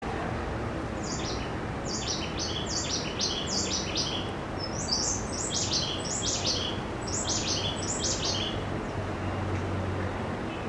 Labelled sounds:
Cabanis's Wren (Cantorchilus modestus)
- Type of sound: song
- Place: Monteverde, Provincia de Guanacaste, Costa Rica
- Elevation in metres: 1600
- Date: 2017-01-15 17:00